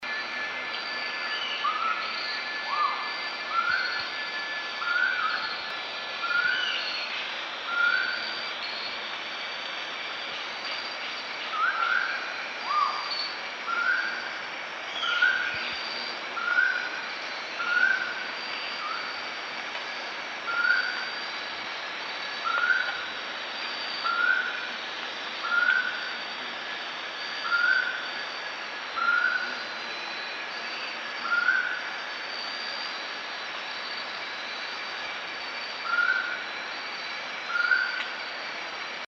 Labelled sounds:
Short-tailed Nighthawk (Lurocalis semitorquatus)
- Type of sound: call, song
- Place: Estação Ecológica de Murici, Murici, Alagoas, Brazil
- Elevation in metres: 580
- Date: 2002-10-10 17:20